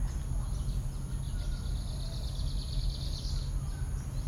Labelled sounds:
Arctic Warbler (Phylloscopus borealis)
- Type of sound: song, subsong
- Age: adult
- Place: Singapore Botanic Gardens, Singapore
- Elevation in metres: 20
- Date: 2022-04-03 08:30